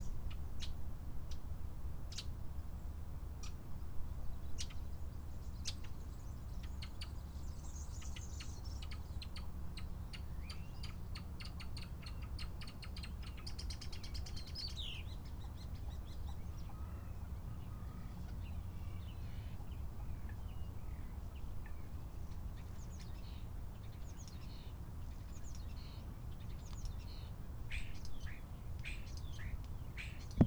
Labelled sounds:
Spotless Starling (Sturnus unicolor)
- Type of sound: call
- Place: Quinta do Palácio do Infante, Portugal
- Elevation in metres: 40
- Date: 2022-10-04 10:46